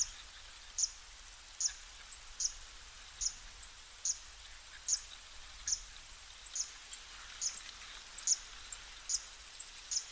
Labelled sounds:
Zitting Cisticola (Cisticola juncidis)
- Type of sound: flight call